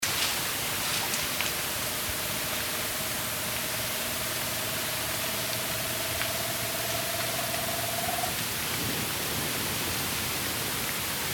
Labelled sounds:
Giant Antpitta (Grallaria gigantea)
- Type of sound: song
- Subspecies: gigantea
- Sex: male
- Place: Napo: Valle Hermosa, Hacienda Aragón, Ecuador
- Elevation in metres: 2235
- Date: 1993-10-12